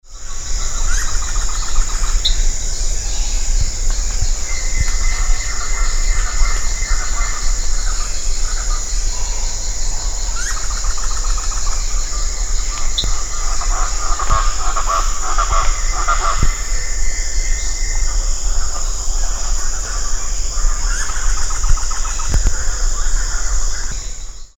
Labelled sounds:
Rufous-headed Woodpecker (Celeus spectabilis)
- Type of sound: call?
- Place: Pantiacolla Lodge, Manu, Madre de Dios, Peru
- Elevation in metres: 450
- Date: 2008-11-05 6:35